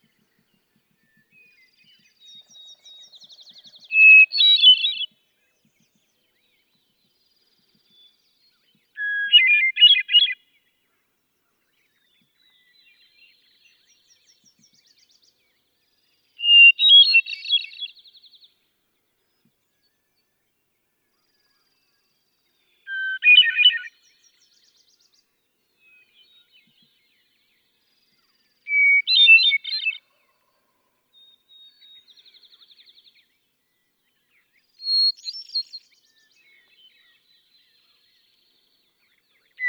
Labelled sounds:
Hermit Thrush (Catharus guttatus)
- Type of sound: song